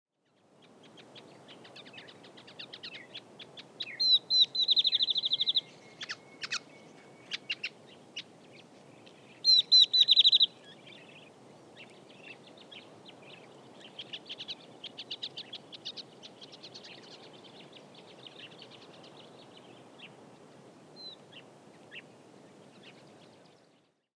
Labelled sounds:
Crimson Chat (Epthianura tricolor)
- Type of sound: call, song
- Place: Paroo Darling National Park, New South Wales, Australia
- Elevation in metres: 120
- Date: 2020-08-30 09:00